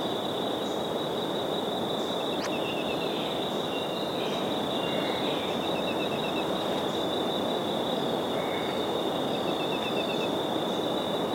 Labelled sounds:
Schwartz's Antthrush (Chamaeza turdina)
- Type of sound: song